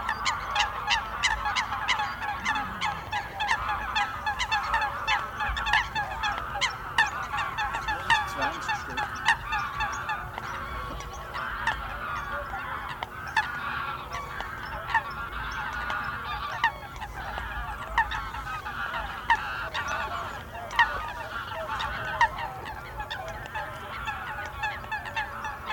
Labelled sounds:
Greylag Goose (Anser anser)
- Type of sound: call